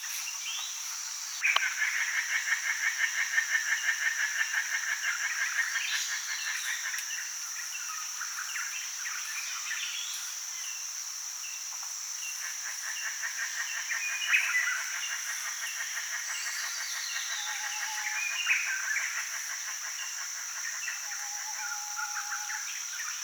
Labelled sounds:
Piping Hornbill (Bycanistes fistulator)
- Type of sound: call
- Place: Semuliki Forest NP, Uganda
- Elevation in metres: 700
- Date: 2018-08-03 09:00
- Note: Single individual calling from tall dead trees in large swamp at Simuliki National Park